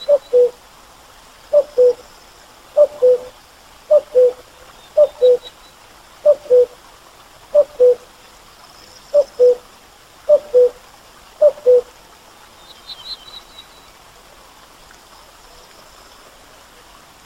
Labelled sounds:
Common Cuckoo (Cuculus canorus)
- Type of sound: song